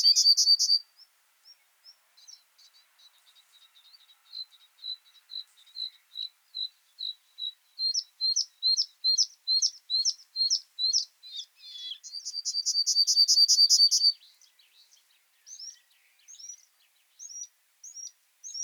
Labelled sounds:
Yellowhammer (Emberiza citrinella)
- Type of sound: song